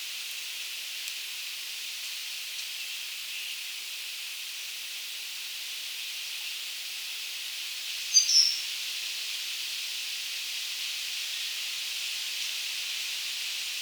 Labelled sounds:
Semicollared Flycatcher (Ficedula semitorquata)
- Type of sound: song